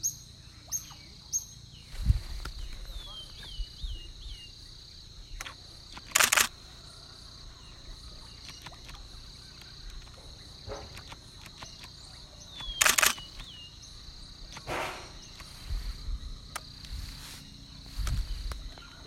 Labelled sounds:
Chestnut-crowned Becard (Pachyramphus castaneus)
- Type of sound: song